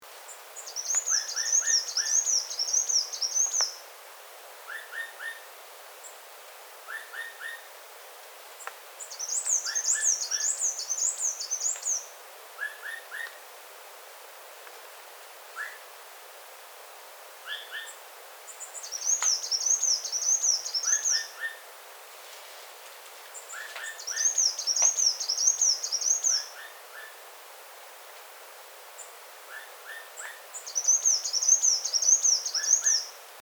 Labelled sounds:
Capped Conebill (Conirostrum albifrons)
- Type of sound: song
- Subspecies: albifrons
- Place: RNA Loro Orejiamarillo, Jardín, Antioquia, Colombia
- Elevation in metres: 2700
- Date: 2008-07-28 14:00